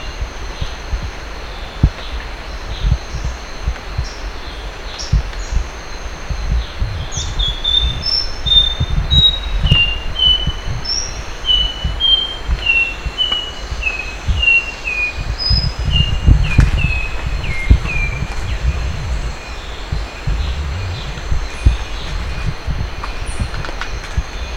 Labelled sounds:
Northern Nightingale-Wren (Microcerculus philomela)